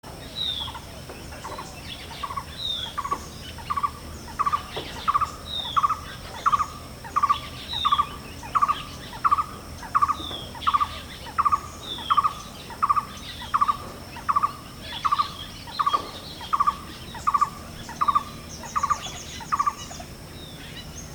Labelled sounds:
Blue-throated Barbet (Psilopogon asiaticus)
- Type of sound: call
- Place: Tatkon, Yamethin, Naypyidaw Union Territory, Myanmar
- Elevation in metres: 440
- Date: 2015-10-25 08:30